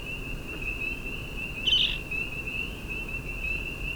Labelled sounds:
Virginia Rail (Rallus limicola)
- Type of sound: nocturnal flight call
- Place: Township Of Cavan Monaghan (near Millbrook), Peterborough County, Ontario, Canada
- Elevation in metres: 260
- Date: 2023-05-22 01:00
- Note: Millbrook NFC station, presumed migrant